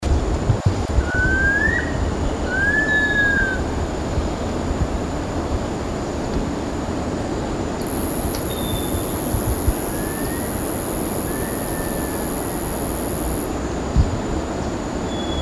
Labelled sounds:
Barred Puffbird (Nystalus radiatus)
- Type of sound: song
- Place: Pichincha: Reserva Natural Kapari, San Miguel de los Bancos, Ecuador
- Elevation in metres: 950
- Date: 2021-06-09 10:27